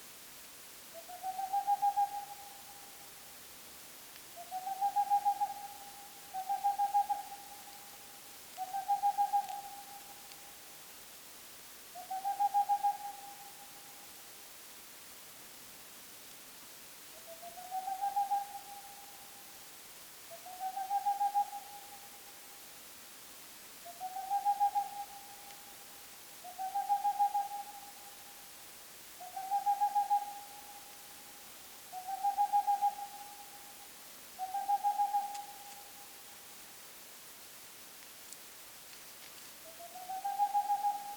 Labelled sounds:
Boreal Owl (Aegolius funereus)